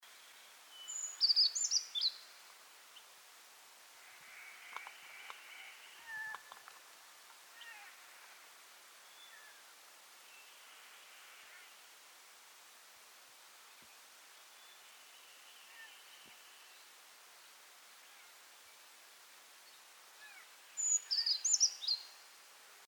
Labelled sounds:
Brown Creeper (Certhia americana)
- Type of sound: song
- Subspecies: zelotes
- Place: Inyo Mountains, Inyo, California, United States
- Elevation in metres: 3100
- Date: 2000-06-16 09:00